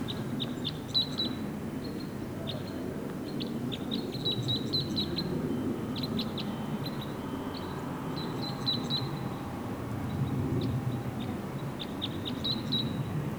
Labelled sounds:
Red Crossbill (Loxia curvirostra)
- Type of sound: song
- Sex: male
- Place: Arrondissement d'Albertville (near La Plagne-Tarentaise), Savoie, Auvergne-Rhône-Alpes, France
- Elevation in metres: 2000
- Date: 2023-01-15 09:49